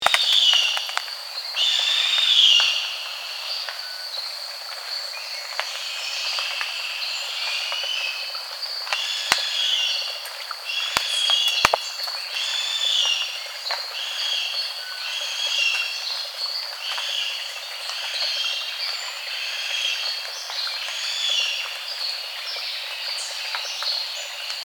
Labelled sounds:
Grey-backed Hawk (Pseudastur occidentalis)
- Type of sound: call
- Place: Buenaventura Reserve, El Oro, Ecuador
- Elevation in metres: 1100
- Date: 2007-12-31 08:00